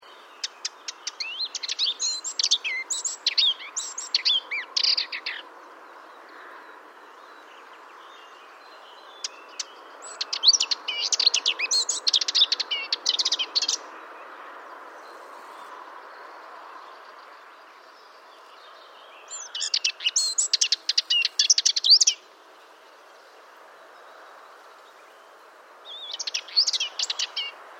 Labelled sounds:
Eastern Subalpine Warbler (Curruca cantillans)
- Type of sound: song
- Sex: male
- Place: Can Estruc, Esparreguera, Catalunya, Spain
- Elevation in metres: 140
- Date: 2014-05-01 09:37